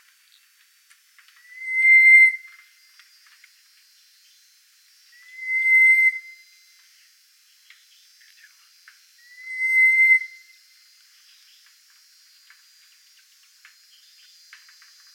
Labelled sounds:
Hook-billed Vanga (Vanga curvirostris)
- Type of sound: call
- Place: Antsalova, Mahajanga, Madagascar
- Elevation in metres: 80
- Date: 2015-11-18 10:30